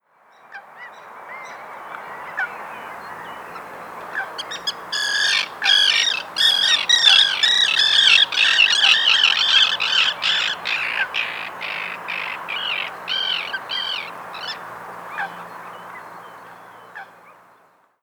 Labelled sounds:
Common Tern (Sterna hirundo)
- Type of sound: call, song
- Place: Puotila, Helsinki, Uusimaa, Finland
- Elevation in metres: 0
- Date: 2020-05-03 08:00